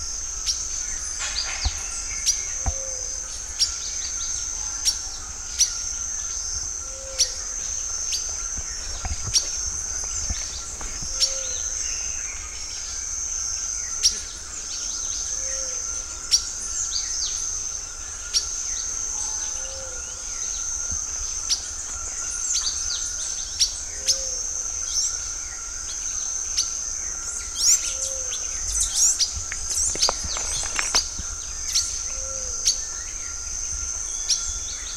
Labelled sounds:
Silver-beaked Tanager (Ramphocelus carbo)
- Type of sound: call
- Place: Caracaraí, Roraima, Brazil
- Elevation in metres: 100
- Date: 2016-01-22 08:30